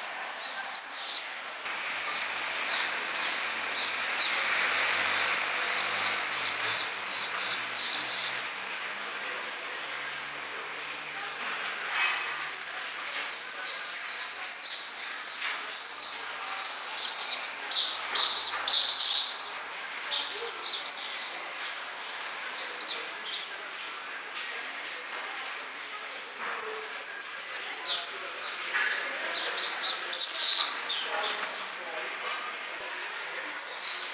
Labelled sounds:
Pallid Swift (Apus pallidus)